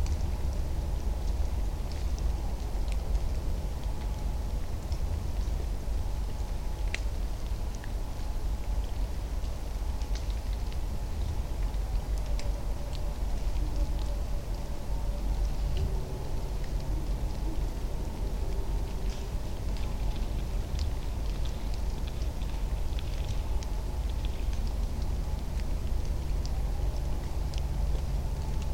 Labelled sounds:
Ural Owl (Strix uralensis)
- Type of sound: song